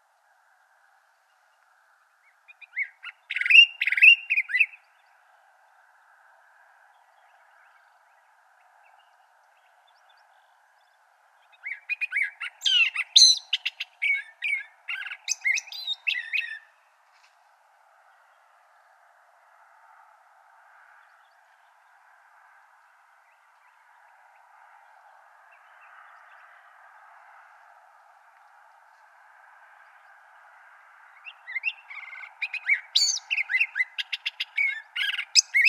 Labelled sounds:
Curve-billed Thrasher (Toxostoma curvirostre)
- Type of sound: dawn song